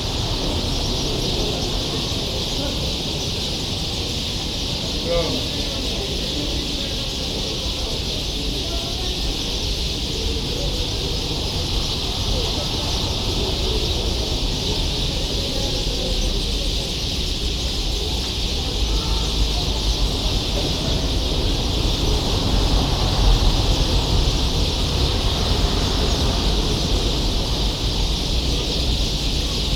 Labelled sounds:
House Sparrow (Passer domesticus)
- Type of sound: song